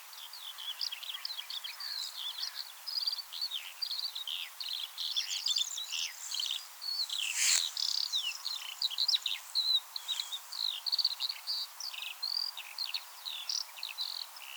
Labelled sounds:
Eurasian Skylark (Alauda arvensis)
- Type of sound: flight call, song
- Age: adult
- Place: Dresden, Saxony, Germany
- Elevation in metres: 100
- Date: 2022-02-27 09:47